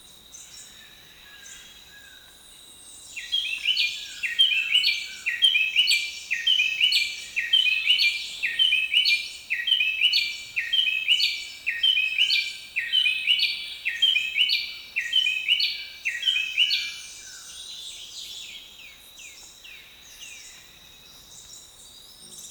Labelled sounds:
Grey-breasted Wood Wren (Henicorhina leucophrys)
- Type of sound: flight call, song
- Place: Parque Regional Barbas-Bremen, Filandia, Quindio. Sector Bremen-La Popa, Colombia
- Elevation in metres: 1800
- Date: 2007-11-07 06:00
- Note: REF: OHM004A 0818. Posiblemente grabación de XC129744. Interior de bosque maduro- 20 m del Mic. Vocalización natural. Trocha Bremen-Buenos Aires. Clima despejado